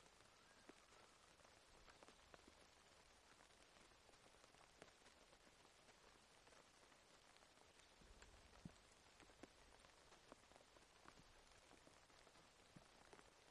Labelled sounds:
Common Loon (Gavia immer)
- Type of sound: call